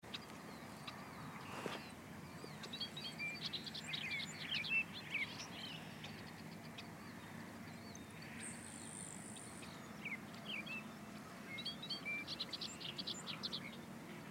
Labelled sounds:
Grasshopper Sparrow (Ammodramus savannarum)
- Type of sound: song
- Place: Ovid, Seneca County, New York, United States
- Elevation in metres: 280
- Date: 2020-06-01 08:00
- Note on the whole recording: There was background noise of barnyard geese and traffic